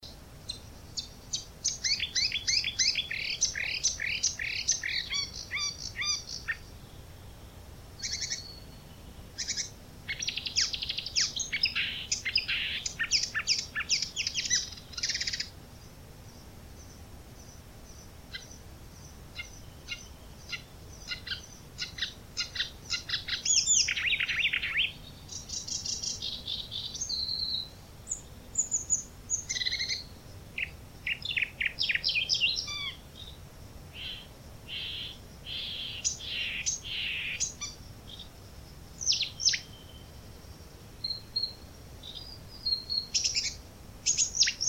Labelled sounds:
Marsh Warbler (Acrocephalus palustris)
- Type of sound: song
- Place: Kölbäck, Älvestad, Mjölby Municipality, Östergötlands län, Sweden
- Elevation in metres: 70
- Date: 2019-06-20 01:00